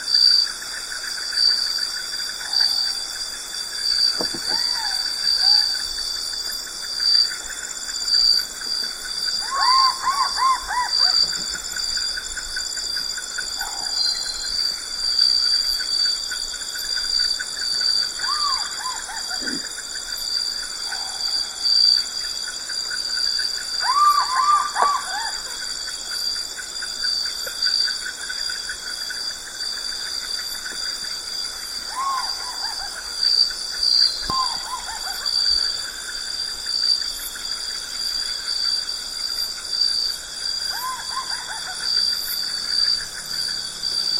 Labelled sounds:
Moluccan Owlet-nightjar (Aegotheles crinifrons)